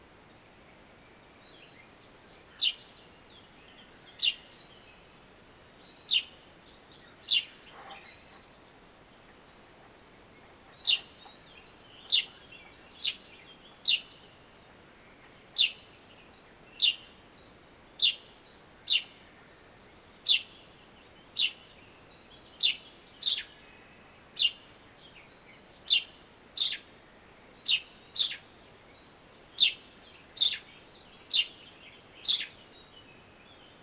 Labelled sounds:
Eurasian Tree Sparrow (Passer montanus)
- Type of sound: call
- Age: adult
- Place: Dubrava, Brescki rajon, Brest Region, Belarus
- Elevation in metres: 160
- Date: 2021-06-07 05:16